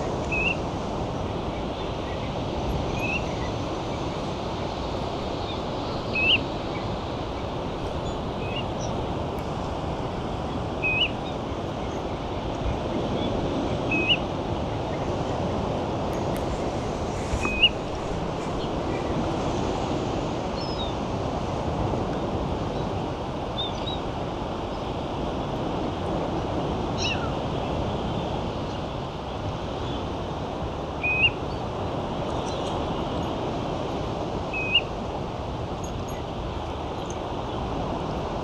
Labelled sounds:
Common Ringed Plover (Charadrius hiaticula)